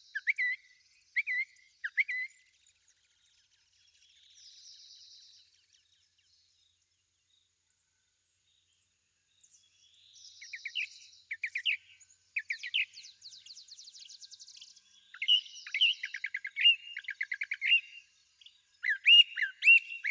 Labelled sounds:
Northern Mockingbird (Mimus polyglottos)
- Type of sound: song